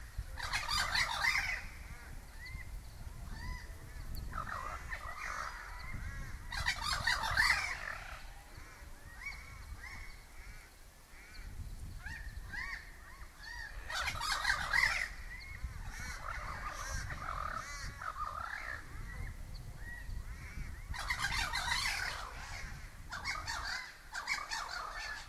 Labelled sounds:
Cuban Crow (Corvus nasicus)
- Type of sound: call
- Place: 3km south of Najasa, Camaguey, Cuba
- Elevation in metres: 123
- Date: 2010-12-08 06:11
- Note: perched calls